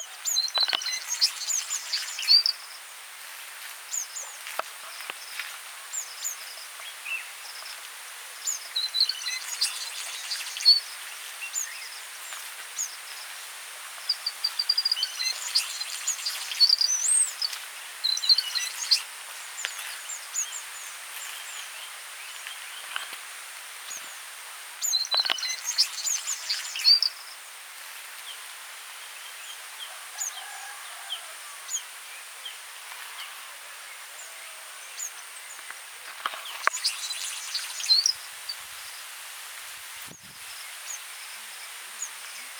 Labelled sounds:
Village Weaver (Ploceus cucullatus)
- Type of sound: song
- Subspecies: bohndorffi
- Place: Kanyanchu, Kibale Forest, Uganda
- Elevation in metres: 1400
- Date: 2018-07-31 14:30
- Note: Colony chattering in bushes about two meters above ground, with three Black-crowned Waxbills perched nearby and occasionally calling in high-pitched tzii-tzii-tzii notes